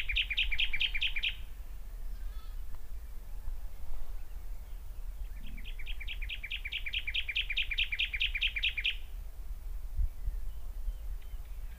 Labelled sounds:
Bangwa Forest Warbler (Bradypterus bangwaensis)
- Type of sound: song